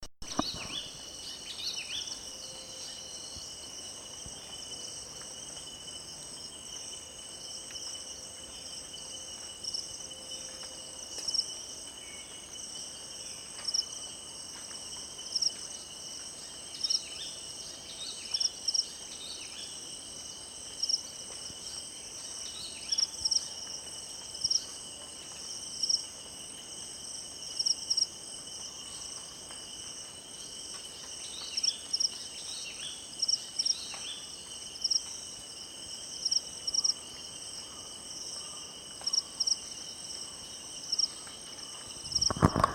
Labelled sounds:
Sao Tome Paradise Flycatcher (Terpsiphone atrochalybeia)
- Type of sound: song
- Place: Monteforte, Lembá, Sao Tome
- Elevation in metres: 40
- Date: 2016-08-06 17:49